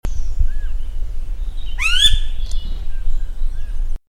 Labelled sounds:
Crimson-mantled Woodpecker (Colaptes rivolii)
- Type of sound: call
- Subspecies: brevirostris
- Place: Cabañas San Isidro, Cosanga, Napo, Ecuador
- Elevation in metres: 2000
- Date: 2008-04-21 7:40